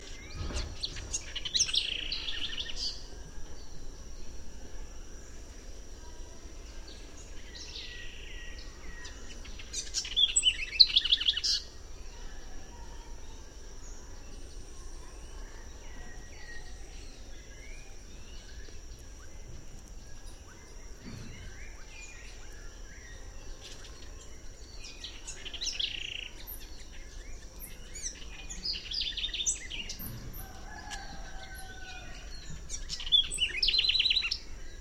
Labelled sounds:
House Wren (Troglodytes aedon)
- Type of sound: song
- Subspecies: intermedius
- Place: Soteapan, Veracruz, Mexico
- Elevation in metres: 650
- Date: 2017-06-27 08:00